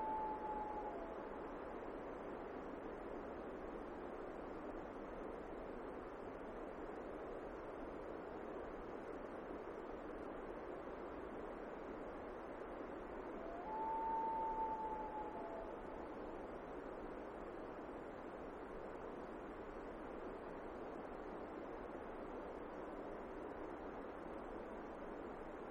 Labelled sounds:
Common Loon (Gavia immer)
- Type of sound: call